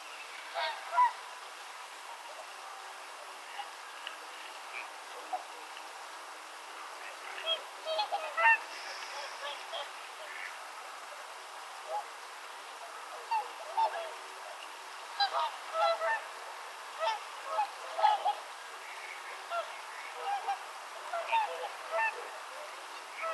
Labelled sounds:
Whooper Swan (Cygnus cygnus)